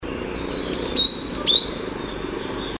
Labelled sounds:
Himalayan Black-lored Tit (Machlolophus xanthogenys)
- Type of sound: call
- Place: pangot uttrakhand, India
- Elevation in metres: 2000
- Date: 2012-05-21